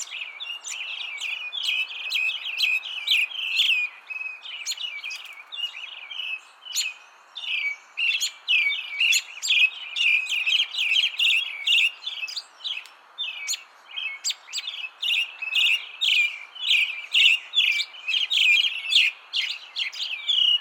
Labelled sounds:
American Robin (Turdus migratorius)